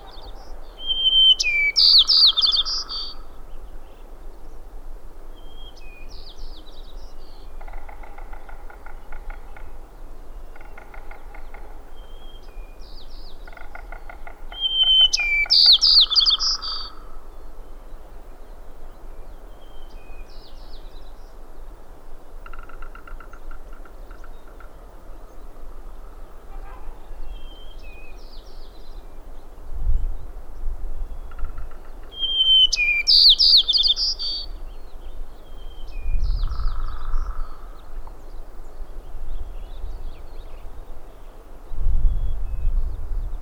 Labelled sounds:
White-crowned Sparrow (Zonotrichia leucophrys)
- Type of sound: song